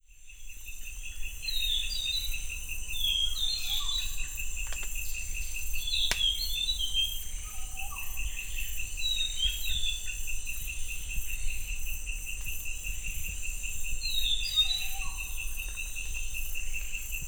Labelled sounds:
Forest Robin (Stiphrornis erythrothorax)
- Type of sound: song
- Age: adult
- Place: Ankasa Game Reserve, Ghana
- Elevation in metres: 80
- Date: 2023-08-10 15:00
- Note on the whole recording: Natural song, given from shady forest alongside track. Not seen